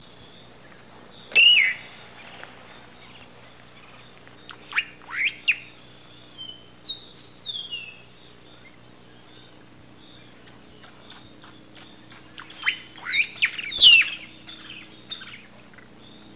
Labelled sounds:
Melodious Blackbird (Dives dives)
- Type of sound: song
- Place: Gomez Farias area, Tamaulipas, Mexico
- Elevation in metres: 100
- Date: 2000-06-05 07:00
- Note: ID certainty 100%. (Archiv. tape 104 side A track 6 seq. A)